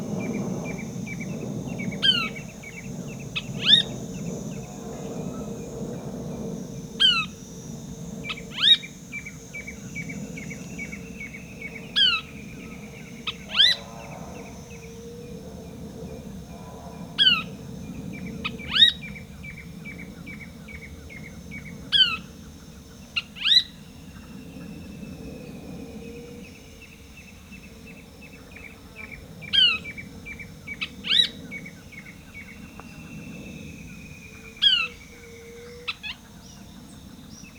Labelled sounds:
Plain-crowned Spinetail (Synallaxis gujanensis)
- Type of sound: song
- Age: adult
- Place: Quebrada Upaquihua (Tarapoto) San Martin, Peru
- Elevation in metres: 420
- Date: 2022-11-08 06:30